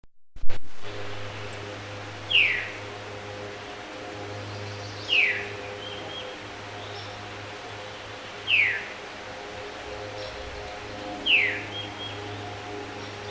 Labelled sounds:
Veery (Catharus fuscescens)
- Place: Connecticut Audubon Society at Trail Wood (near Hampton), Windham County, Connecticut, United States
- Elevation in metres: 170
- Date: 2022-06-05 09:00